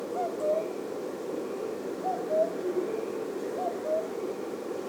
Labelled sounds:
Common Cuckoo (Cuculus canorus)
- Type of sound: nocturnal flight call
- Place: Montpellier, Hérault, Languedoc-Roussillon, France
- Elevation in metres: 50
- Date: 2020-04-25 23:21